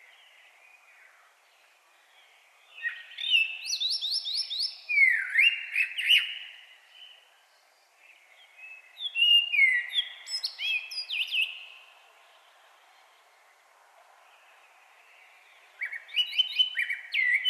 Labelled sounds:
Chinese Blackbird (Turdus mandarinus)